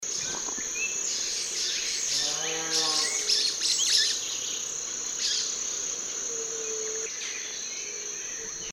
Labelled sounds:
Sulphur-bellied Flycatcher (Myiodynastes luteiventris)
- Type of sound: call
- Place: Paval, Chiapas, Mexico
- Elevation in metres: 500
- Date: 2015-03-29 08:41
- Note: poor, minimal recording, but documents how early they can arrive here